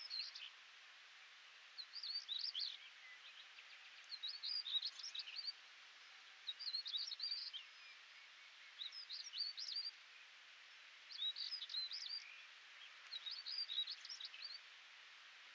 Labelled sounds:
European Stonechat (Saxicola rubicola)
- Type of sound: song